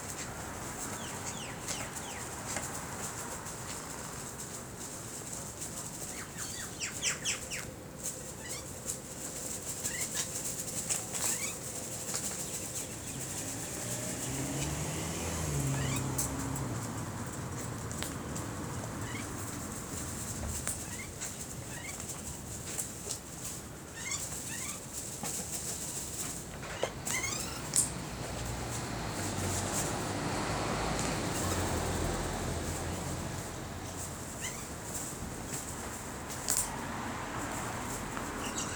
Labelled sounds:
Australian White Ibis (Threskiornis molucca)
- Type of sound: call